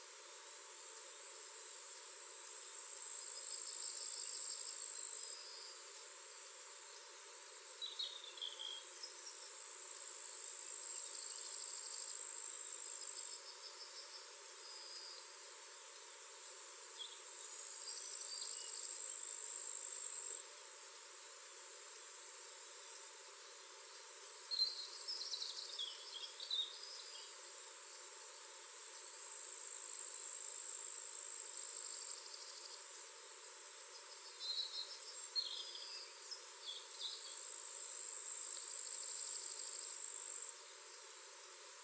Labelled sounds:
European Robin (Erithacus rubecula)
- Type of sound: song